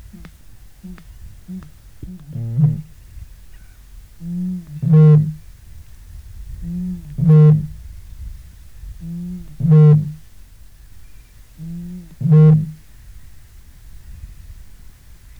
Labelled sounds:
Eurasian Bittern (Botaurus stellaris)
- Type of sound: song